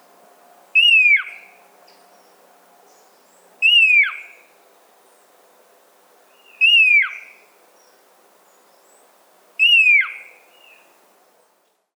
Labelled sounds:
Ocellated Tapaculo (Acropternis orthonyx)
- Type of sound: call